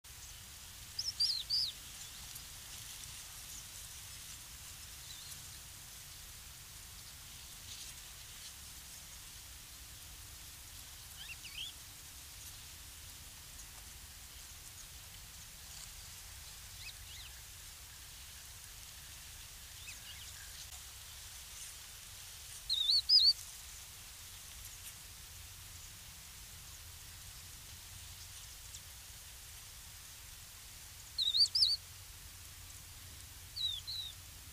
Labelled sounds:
Crested Lark (Galerida cristata)
- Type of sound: flight call
- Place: brazo del este, sevilla, andalucía, Spain
- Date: 2016-01-22